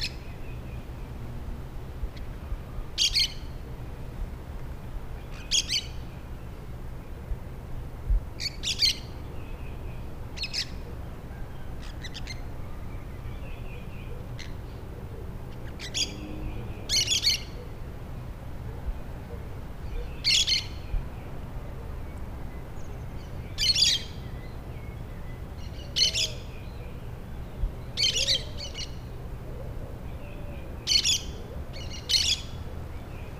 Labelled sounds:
Yellow-chevroned Parakeet (Brotogeris chiriri)
- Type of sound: call